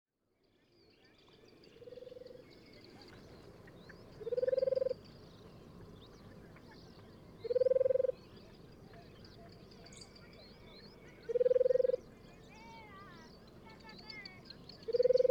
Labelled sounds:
Madagascar Hoopoe (Upupa marginata)
- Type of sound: song
- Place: Anakao Ocean Lodge, Madagascar
- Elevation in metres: 10
- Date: 2015-11-06 06:16